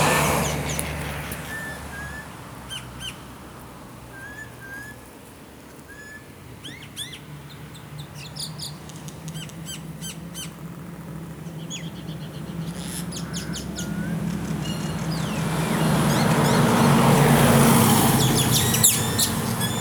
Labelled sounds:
Common Myna (Acridotheres tristis)
- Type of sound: call
- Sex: male
- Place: Grose Rd after Chapman Pde (near Faulconbridge), Blue Mountains City Council, New South Wales, Australia
- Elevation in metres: 420
- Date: 2018-12-12 14:30
- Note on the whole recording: About 5 birds were seen on both sides of the road: on power lines on the opposite side and in a eucalyptus on my side. Normalized. I will report to Council. See also XC446210